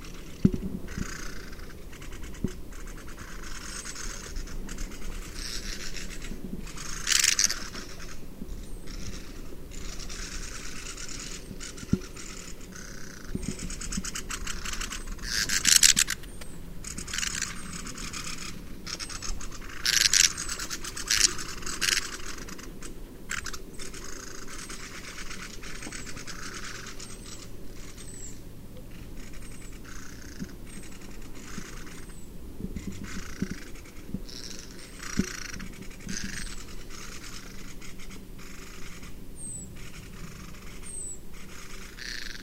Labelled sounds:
Mistle Thrush (Turdus viscivorus)
- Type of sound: call